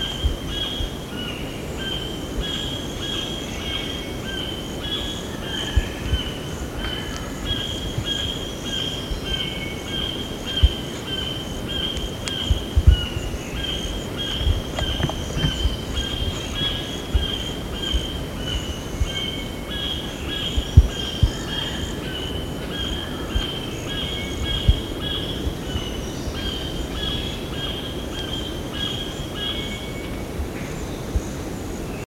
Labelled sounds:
Pacific Kingfisher (Todiramphus sacer)
- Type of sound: song